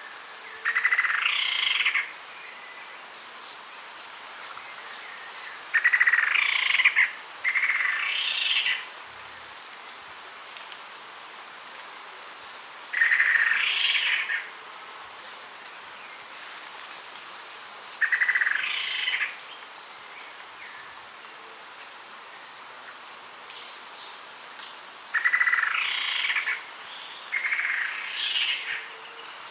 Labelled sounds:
Rusty-winged Antwren (Herpsilochmus frater)
- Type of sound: song